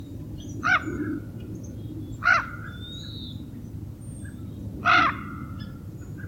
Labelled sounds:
Northern Raven (Corvus corax)
- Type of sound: call
- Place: Vashon, King County, Washington, United States
- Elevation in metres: 70
- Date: 2018-07-25 08:30